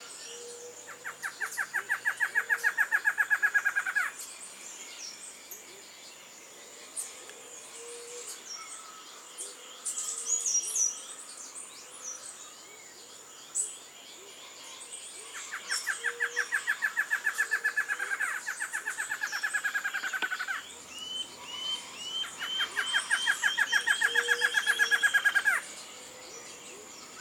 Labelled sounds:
Barred Antshrike (Thamnophilus doliatus)
- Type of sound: song
- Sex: male
- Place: near Arnos Vale, Western Tobago, Trinidad & Tobago
- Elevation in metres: 30
- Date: 2013-05-06 06:00
- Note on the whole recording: 2 adjacent males; 2 cuts